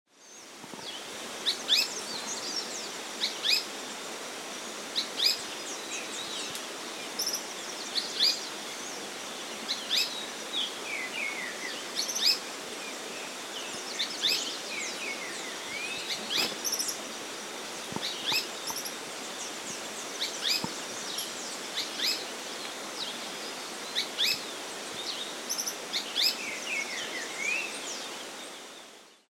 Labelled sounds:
Azara's Spinetail (Synallaxis azarae)
- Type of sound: song
- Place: Palanda, Zamora Chinchipe, Ecuador
- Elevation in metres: 1400
- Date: 2016-02-22 08:30